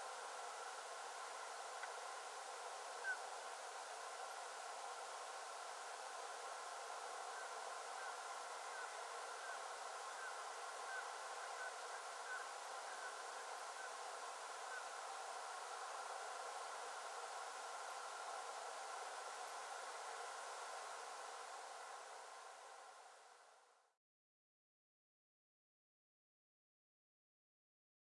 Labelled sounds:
Common Scoter (Melanitta nigra)
- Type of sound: nocturnal flight call